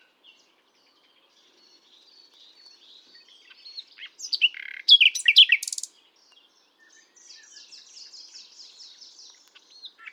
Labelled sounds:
Common Nightingale (Luscinia megarhynchos)
- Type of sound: song